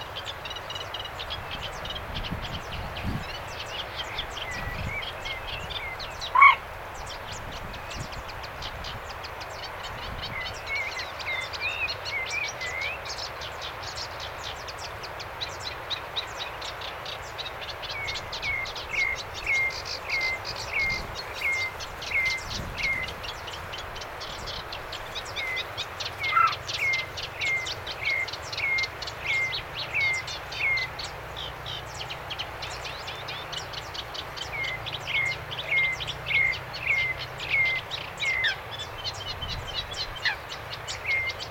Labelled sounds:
African Reed Warbler (Acrocephalus baeticatus)
- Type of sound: song